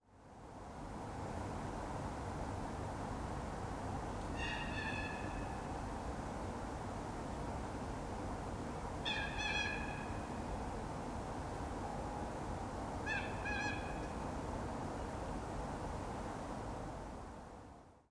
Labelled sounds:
Eurasian Coot (Fulica atra)
- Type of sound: nocturnal flight call
- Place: Stockholm, Stockholm Municipality, Stockholms län, Sweden
- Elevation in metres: 40
- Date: 2022-03-20 02:30